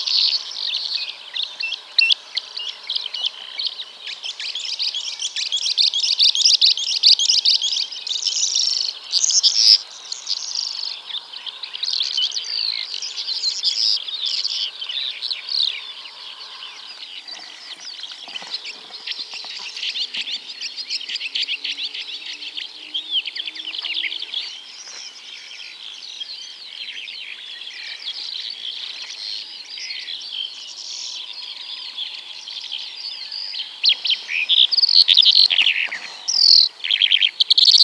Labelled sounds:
Calandra Lark (Melanocorypha calandra)